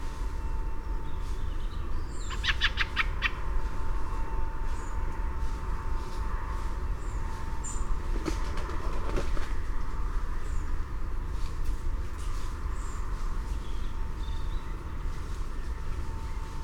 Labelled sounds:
Fieldfare (Turdus pilaris)
- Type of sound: call, flight call
- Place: Ryedale District (near West Lutton), North Yorkshire, England, United Kingdom
- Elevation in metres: 100
- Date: 2009-10-29 16:23
- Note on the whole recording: Fieldfare calls ... not filtered ... parabolic ... background noise ... all the rustling is from pheasants walking thru leaves prior to roosting ... and cattle